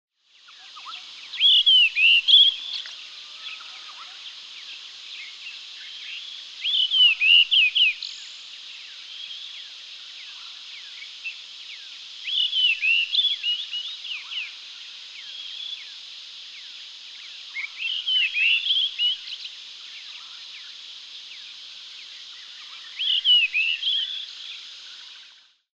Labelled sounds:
Kurrichane Thrush (Turdus libonyana)